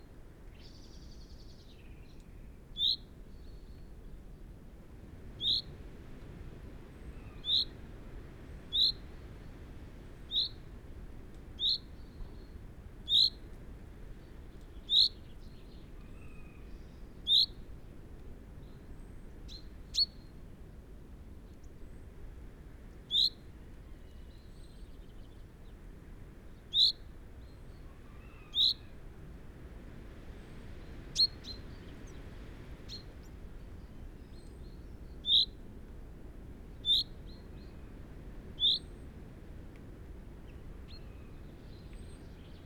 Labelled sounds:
Common Chaffinch (Fringilla coelebs)
- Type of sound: call
- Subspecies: coelebs
- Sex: male
- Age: adult
- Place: Ryedale District, (near West Heslerton), North Yorkshire, England, United Kingdom
- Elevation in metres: 170
- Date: 2021-04-08 07:44